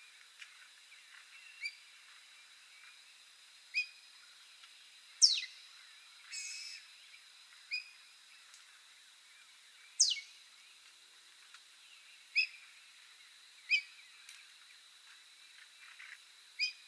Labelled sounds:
Blue-grey Gnatcatcher (Polioptila caerulea)